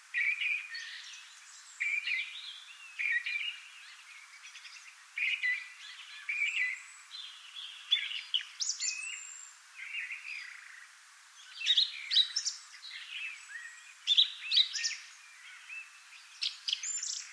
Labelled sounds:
Song Thrush (Turdus philomelos)
- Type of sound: song